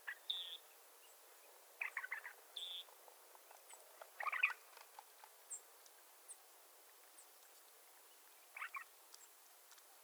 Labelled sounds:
Loggerhead Shrike (Lanius ludovicianus)
- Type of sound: song